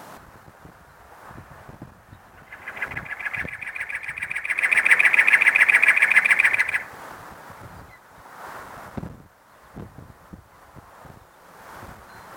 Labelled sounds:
Cactus Wren (Campylorhynchus brunneicapillus)
- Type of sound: song